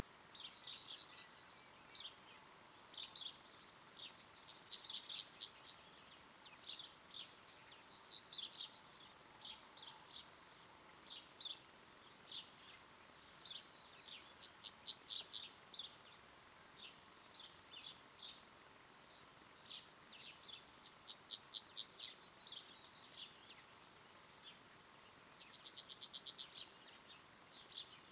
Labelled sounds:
Yellowhammer (Emberiza citrinella)
- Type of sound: song
- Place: Saint-Pierre, Jura, Bourgogne-Franche-Comté, France
- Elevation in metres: 850
- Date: 2021-04-23 07:00